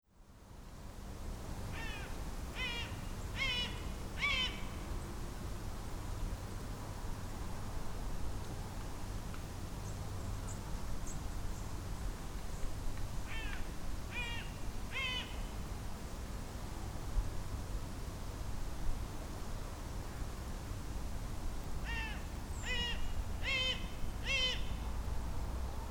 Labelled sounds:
Common Buzzard (Buteo buteo)
- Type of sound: call
- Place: Naturpark Stromberg-Heuchelberg, Baden-Württemberg, Germany
- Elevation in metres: 380
- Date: 2015-11-07
- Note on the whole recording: Perched half way up a tall Pine tree. Early evening